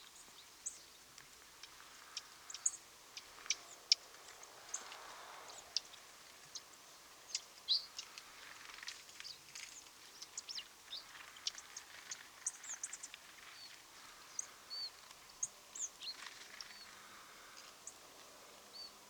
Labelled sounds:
Little Bunting (Emberiza pusilla)
- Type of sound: call
- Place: Argalant, Töv, Mongolia
- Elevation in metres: 1200
- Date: 2022-09-10 08:00